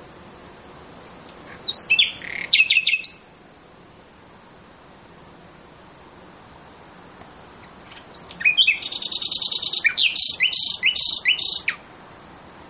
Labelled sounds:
Common Nightingale (Luscinia megarhynchos)
- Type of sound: song